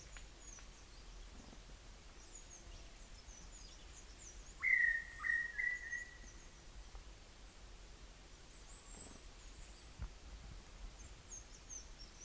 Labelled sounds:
Brown Tinamou (Crypturellus obsoletus)